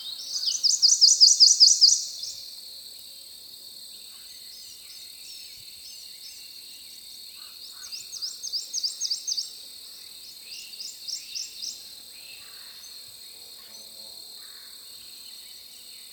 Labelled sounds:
Prothonotary Warbler (Protonotaria citrea)
- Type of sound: song